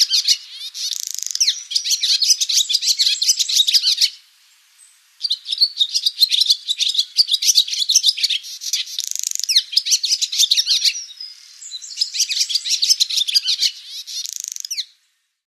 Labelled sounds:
Barn Swallow (Hirundo rustica)
- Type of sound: song